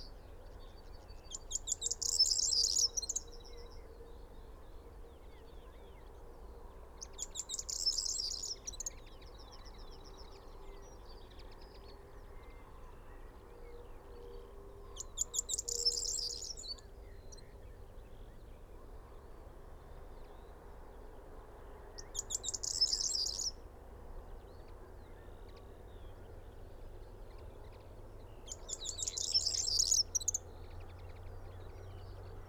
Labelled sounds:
Corn Bunting (Emberiza calandra)